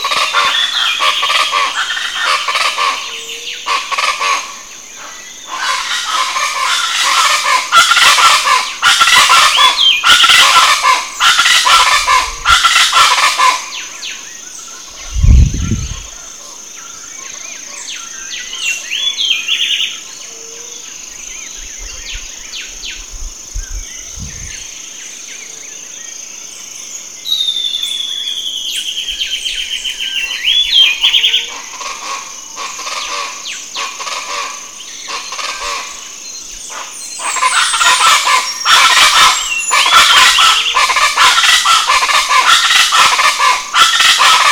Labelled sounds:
Rufous-vented Chachalaca (Ortalis ruficauda)
- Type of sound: aberrant, song
- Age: adult
- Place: Cabure, Petit, Falcón, Venezuela
- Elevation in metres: 1100
- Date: 2020-07-21 06:30
- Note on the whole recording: Grabada muy temprano, dos grupos de Guacharacas se comunicaban entre si